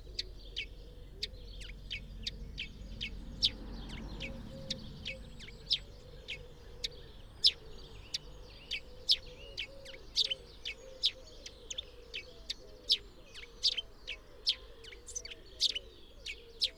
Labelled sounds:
Eurasian Tree Sparrow (Passer montanus)